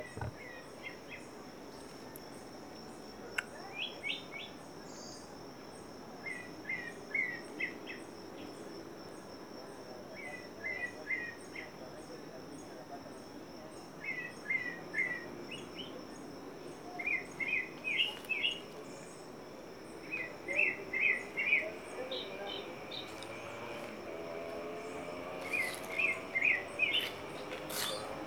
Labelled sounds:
Pale-breasted Thrush (Turdus leucomelas)
- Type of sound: song
- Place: La Concordia (near San Cristobal), San Cristobal, Táchira, Venezuela
- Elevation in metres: 1300
- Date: 2023-10-16 14:00